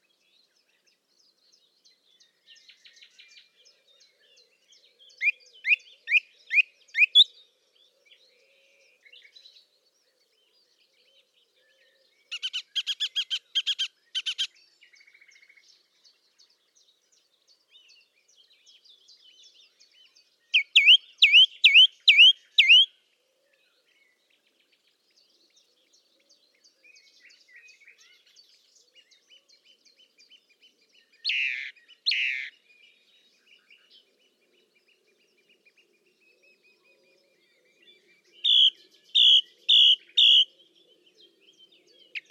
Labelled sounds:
Song Thrush (Turdus philomelos)
- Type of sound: song